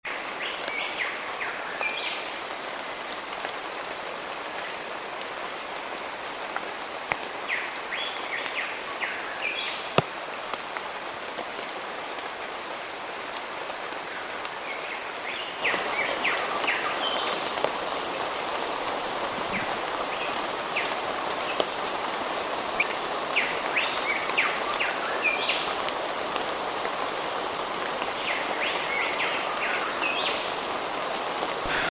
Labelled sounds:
Oriole Whistler (Pachycephala orioloides)
- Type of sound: song
- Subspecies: orioloides
- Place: Isaisao Resort near Suavanao, Isabel Province, Solomon Islands
- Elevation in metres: 40
- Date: 2014-09-17 09:00